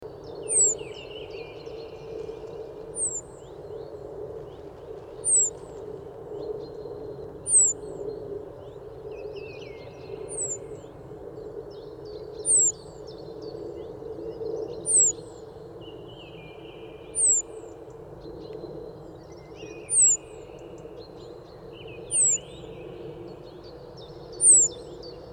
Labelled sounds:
Cirl Bunting (Emberiza cirlus)
- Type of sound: call, song
- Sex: male
- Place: Forêt Domaniale des Trois Pignons (near Arbonne-la-Forêt), Seine-et-Marne, Île-de-France, France
- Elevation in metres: 70
- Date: 2016-04-02 09:30
- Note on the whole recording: Not the same male than in XC311725